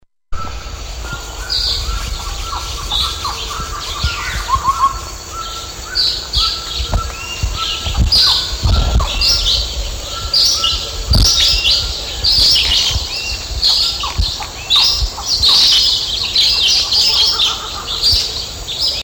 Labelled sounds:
Manu Parrotlet (Nannopsittaca dachilleae)
- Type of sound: call
- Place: Manu Wildlife Centre, Madre de Dios, Peru
- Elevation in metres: 300
- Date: 2007-12-06 07:45
- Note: Small flock feeding in seeding Guadua bamboo